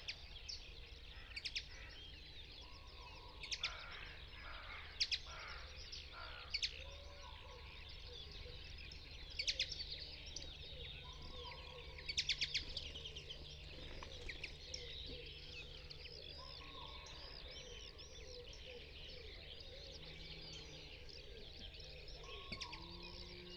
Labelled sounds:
Common Linnet (Linaria cannabina)
- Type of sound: song